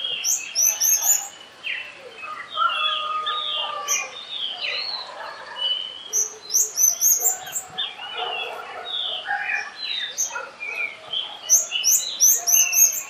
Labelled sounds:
Crowned Slaty Flycatcher (Griseotyrannus aurantioatrocristatus)
- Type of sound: song